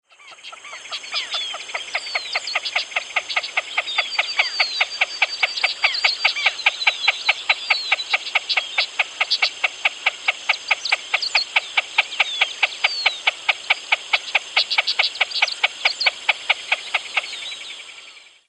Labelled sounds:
South American Snipe (Gallinago paraguaiae)
- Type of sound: song
- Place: San Javier, Santa Fe, Argentina
- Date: 2007-11-01